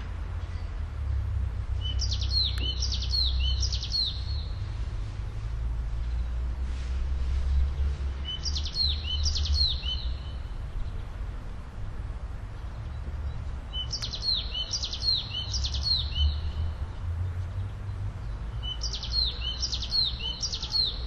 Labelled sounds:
Great Tit (Parus major)
- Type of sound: song